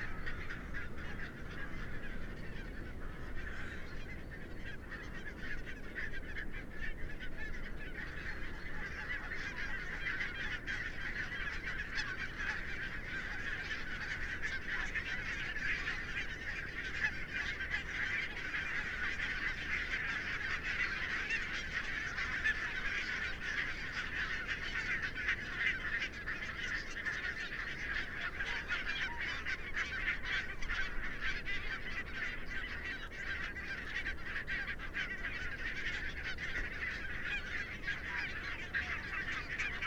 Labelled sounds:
Barnacle Goose (Branta leucopsis)